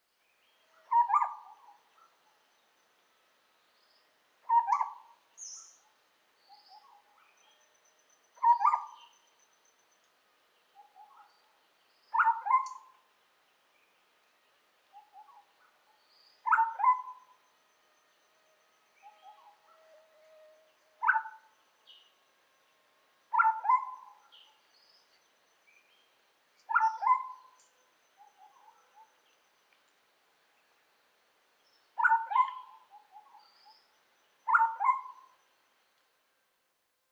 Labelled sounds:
Large Scimitar Babbler (Erythrogenys hypoleucos)
- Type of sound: song
- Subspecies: tickelli
- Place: Phou Phanang (SW slope), Vientiane Prefecture, Laos
- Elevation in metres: 300
- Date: 2020-11-08 08:00
- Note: Different bird than XC618436